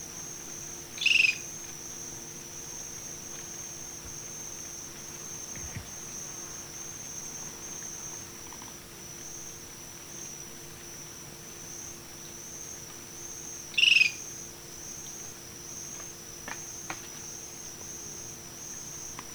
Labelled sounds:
Cinnamon-breasted Tody-Tyrant (Hemitriccus cinnamomeipectus)
- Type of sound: song